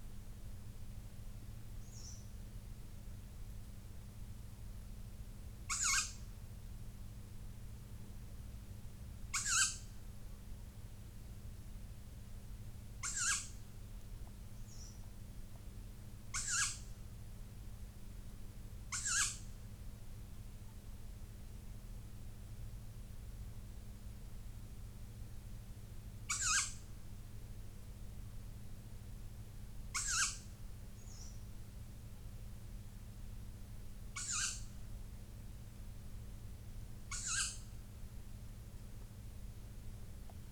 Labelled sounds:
Tawny Owl (Strix aluco)
- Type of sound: call